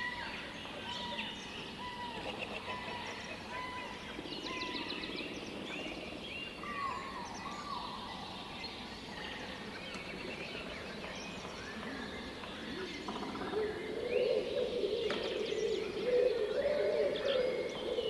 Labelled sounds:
Common Wood Pigeon (Columba palumbus)